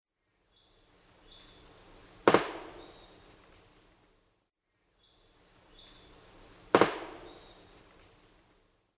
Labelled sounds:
Crimson-bellied Woodpecker (Campephilus haematogaster)
- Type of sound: drum
- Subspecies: splendens
- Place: Esmeraldas: Colón, Estero Tangarial, Río Onzole, Ecuador
- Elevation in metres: 60